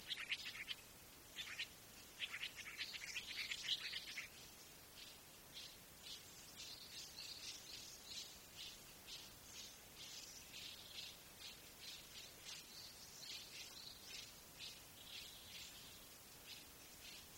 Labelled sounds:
Sumatran Wren-Babbler (Napothera albostriata)
- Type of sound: call, song
- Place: Mount Kerinci, West Sumatra, Sumatra, Indonesia
- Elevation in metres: 2100
- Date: 2015-02-27 13:00
- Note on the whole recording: After playback of XC241729